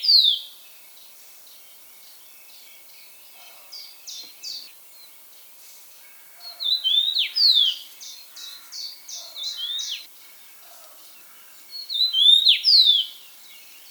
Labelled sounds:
Common Rosefinch (Carpodacus erythrinus)
- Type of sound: song